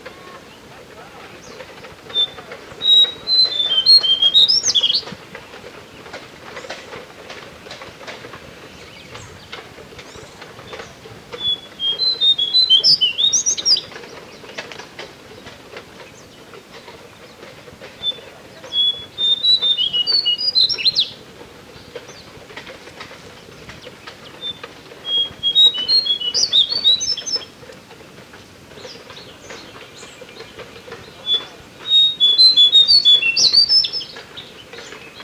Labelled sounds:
Lesser Shortwing (Brachypteryx leucophris)
- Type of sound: song